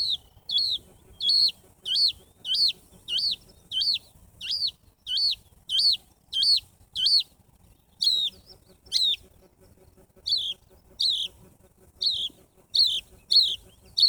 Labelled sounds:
Mediterranean Short-toed Lark (Alaudala rufescens)
- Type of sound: song